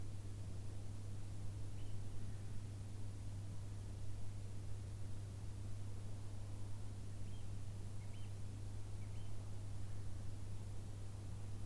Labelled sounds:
Eurasian Oystercatcher (Haematopus ostralegus)
- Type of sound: nocturnal flight call
- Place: Great Britain (near Skelmanthorpe), West Yorkshire, England, United Kingdom
- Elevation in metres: 160
- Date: 2021-02-27 01:07